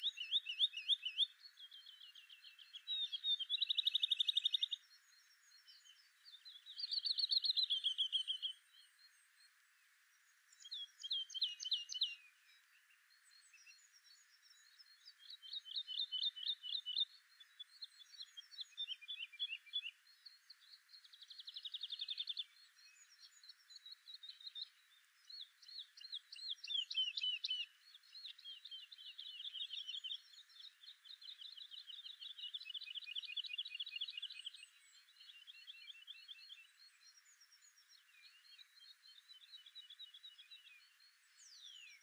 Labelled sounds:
Woodlark (Lullula arborea)
- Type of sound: song
- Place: Dahme-Spreewald (near Heidesee), Brandenburg, Germany
- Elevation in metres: 40
- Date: 2021-03-02 07:50